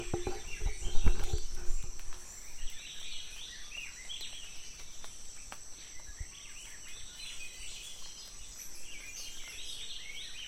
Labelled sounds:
Swainson's Thrush (Catharus ustulatus)
- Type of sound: call, song
- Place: vereda Pajonal, Anorí, Antioquia, Colombia
- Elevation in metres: 1000
- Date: 2016-04-07 07:00
- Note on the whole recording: Several individuals inside foothill forest on understory. I apologize for the impolite comment of my field assistant. I wanted to cut it, but I consider that the utility and quality of the recording could decrease with the edition because of the continuity of the songs involved. If someone doesnt feel well with it I will delete the recording. Recording distance was aprox 10 meters